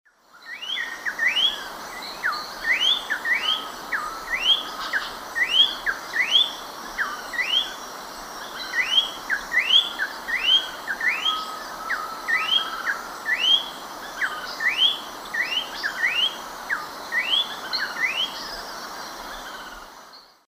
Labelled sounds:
Orange-backed Troupial (Icterus croconotus)
- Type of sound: song
- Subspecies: croconotus
- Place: Napo: ‘Jatun Sacha Biological Station’ area, right bank of Río Napo, Ecuador
- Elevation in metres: 400